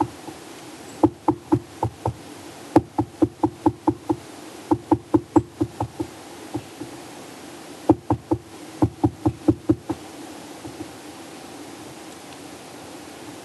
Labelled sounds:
Black Woodpecker (Dryocopus martius)
- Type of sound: drumming